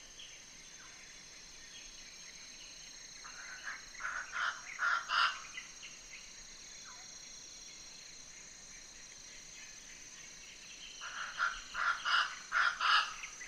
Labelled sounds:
Handsome Spurfowl (Pternistis nobilis)
- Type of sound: call